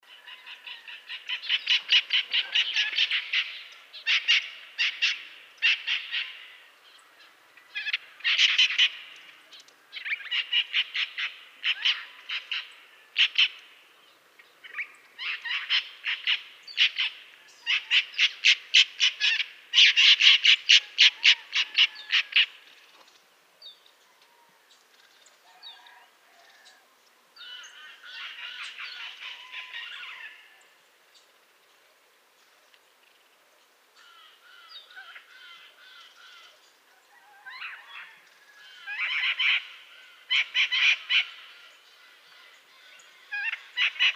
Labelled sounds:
White-fronted Amazon (Amazona albifrons)
- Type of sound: call
- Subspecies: saltuensis
- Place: Las Cabras, Álamos, Sonora, Mexico
- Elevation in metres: 300
- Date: 2014-12-18 07:50
- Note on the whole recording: two bird in various looping flights